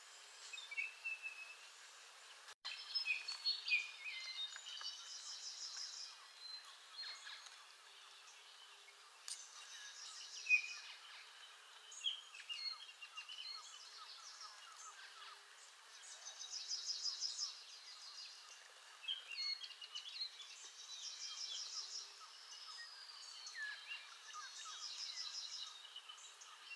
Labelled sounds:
Grey-collared Becard (Pachyramphus major)
- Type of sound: call